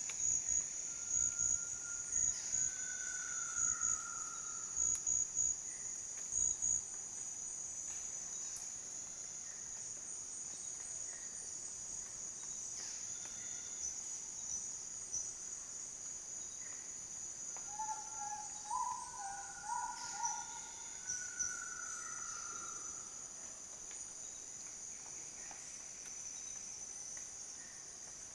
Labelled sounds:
Spotted Antpitta (Hylopezus macularius)
- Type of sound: song